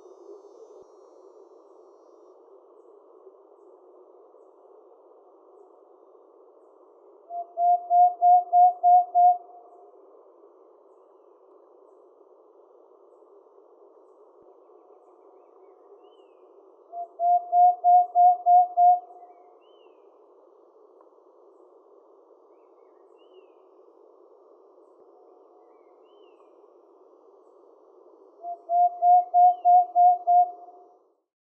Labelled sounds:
Thrush-like Antpitta (Myrmothera campanisona)
- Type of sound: song